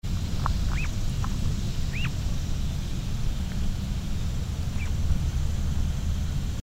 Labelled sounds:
Semipalmated Plover (Charadrius semipalmatus)
- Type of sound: call
- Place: Rankin Bottoms, White Pine, Tennessee, United States
- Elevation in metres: 200
- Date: 2011-08-24
- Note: A juvenile plumaged bird calling as two other people approached